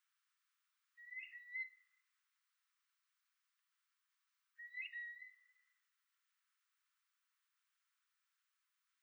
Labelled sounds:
Eurasian Curlew (Numenius arquata)
- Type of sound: flight call
- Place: Oder-Spree (near Spreenhagen), Brandenburg, Germany
- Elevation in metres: 40
- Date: 2022-08-28 05:22